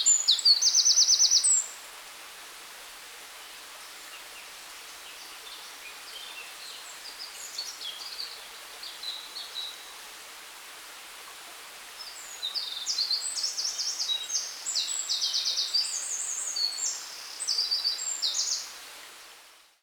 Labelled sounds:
Eurasian Wren (Troglodytes troglodytes)
- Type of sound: song